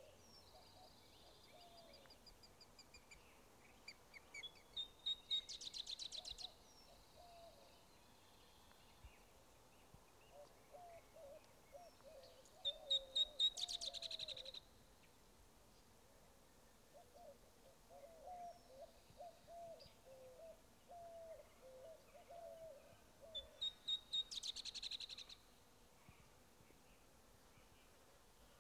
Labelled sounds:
Abert's Towhee (Melozone aberti)
- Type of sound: song